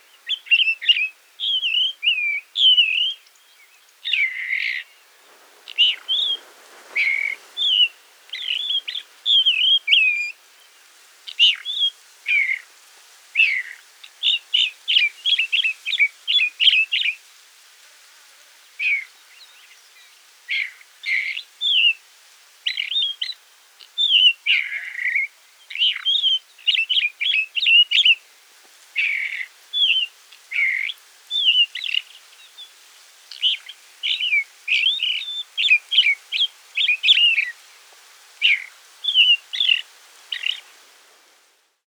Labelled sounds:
Sooty Chat (Myrmecocichla nigra)
- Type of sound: song